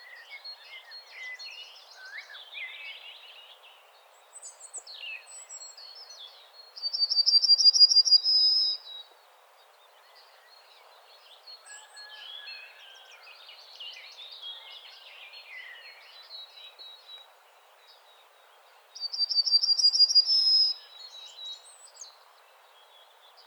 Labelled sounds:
Yellowhammer (Emberiza citrinella)
- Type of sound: song